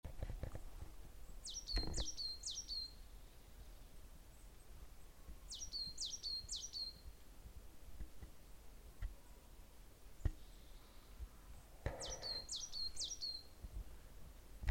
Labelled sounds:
Coal Tit (Periparus ater)
- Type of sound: song
- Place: Schiermonnikoog, Schiermonnikoog, Friesland, Netherlands
- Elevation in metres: 10
- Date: 2021-02-11 14:30